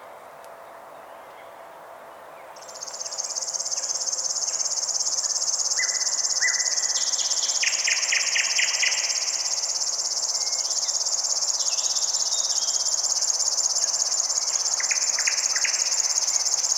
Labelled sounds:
River Warbler (Locustella fluviatilis)
- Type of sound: song